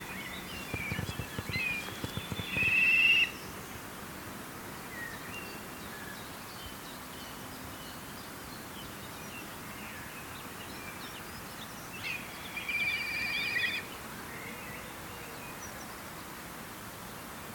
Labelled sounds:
Black Kite (Milvus migrans)
- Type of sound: song
- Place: Brislach, Laufen District, Basel-Landschaft, Switzerland
- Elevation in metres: 420
- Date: 2022-04-27 08:15